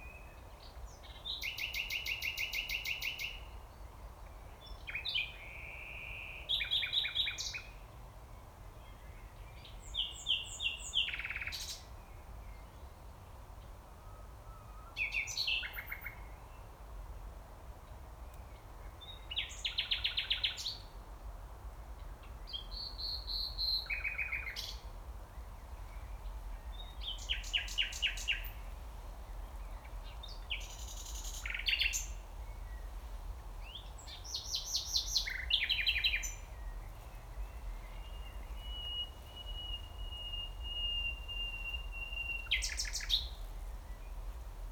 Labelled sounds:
Common Nightingale (Luscinia megarhynchos)
- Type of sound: song